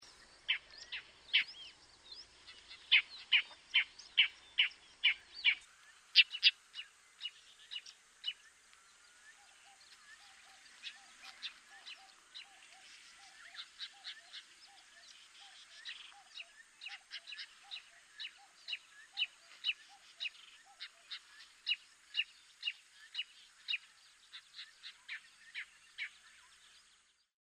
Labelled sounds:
Northern Puffback (Dryoscopus gambensis)
- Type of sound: call
- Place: North gate area Murchison falls NP, Uganda
- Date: 2022-06-15 17:30